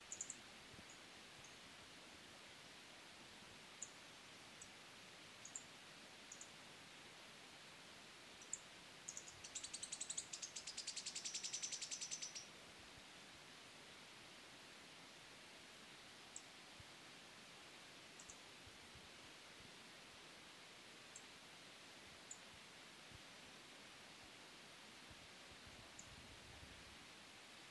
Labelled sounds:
Sharp-billed Treehunter (Heliobletus contaminatus)
- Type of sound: call, song
- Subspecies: camargoi
- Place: Caxias do Sul, Rio Grande do Sul, Brazil
- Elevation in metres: 850
- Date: 2018-07-30 17:00